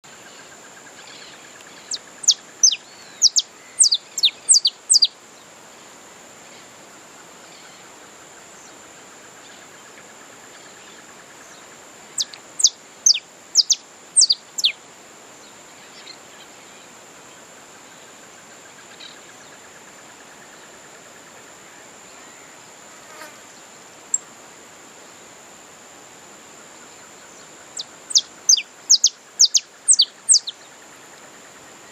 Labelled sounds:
Saffron Finch (Sicalis flaveola)
- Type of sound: song
- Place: Santa Rita do Novo Destino, Goiás, Chácara Jayrson, Brazil
- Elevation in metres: 500
- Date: 2018-02-11 15:41